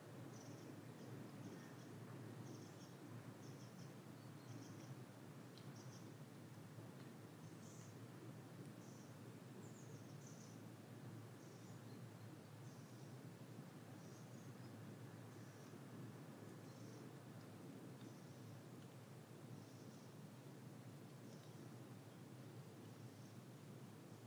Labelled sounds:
Eurasian Wren (Troglodytes troglodytes)
- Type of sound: alarm call
- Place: Bobingen / Schwettinger -in Bayern, Germany
- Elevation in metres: 516
- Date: 2022-11-06